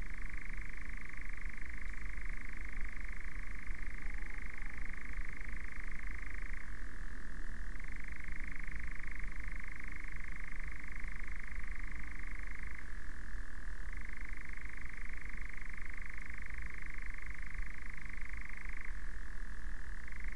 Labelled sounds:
European Nightjar (Caprimulgus europaeus)